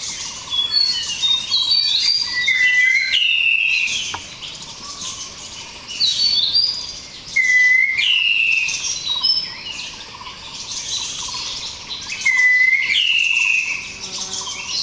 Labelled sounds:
Marbled Wren-Babbler (Turdinus marmoratus)
- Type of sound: song